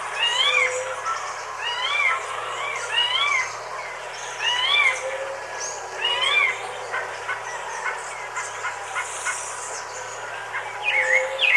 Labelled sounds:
Spectacled Thrush (Turdus nudigenis)